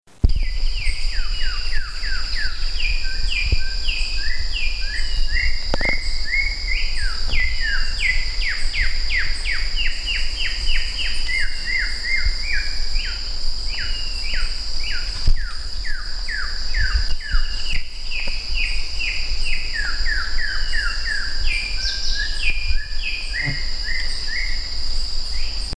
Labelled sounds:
Olive Tanager (Chlorothraupis frenata)
- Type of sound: song
- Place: Amazonia Lodge, Alto Madre de Dios, Peru
- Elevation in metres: 500
- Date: 2003-09-03 10:00